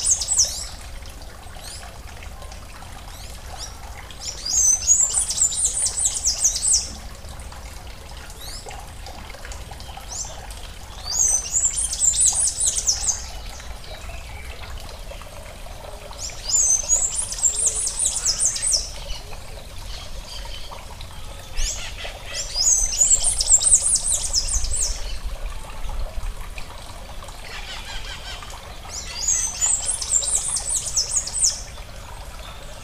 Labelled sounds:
Palm Tanager (Thraupis palmarum)
- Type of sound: song